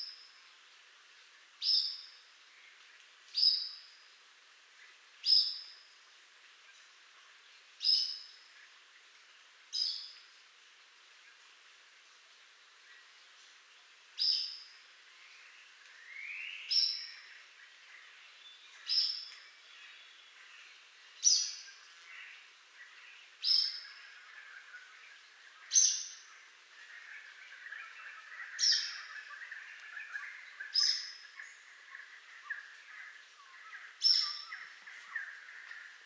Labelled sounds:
Scaly-throated Foliage-gleaner (Anabacerthia variegaticeps)
- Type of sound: call